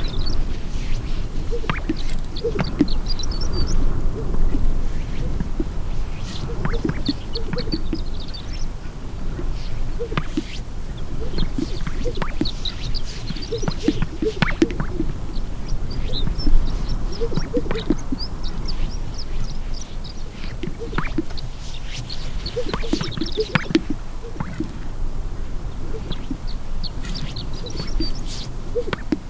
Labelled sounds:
Sage Grouse (Centrocercus urophasianus)
- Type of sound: song